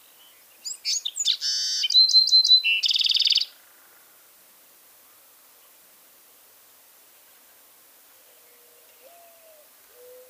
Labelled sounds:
Bewick's Wren (Thryomanes bewickii)